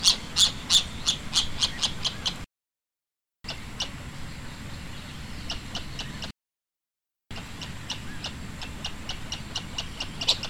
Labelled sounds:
Northern Jacana (Jacana spinosa)
- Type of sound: call
- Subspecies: spinosa
- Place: Palo Grande, Alanje, Provincia de Chiriquí, Panama
- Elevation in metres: 0
- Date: 2018-07-10 08:44
- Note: Three cuts of an individual male; the note interjected in the last cut is from the female in XC495580. Responded to playback along with the female, sexed by differences in size and shape. Shallow creek running through a cattle pasture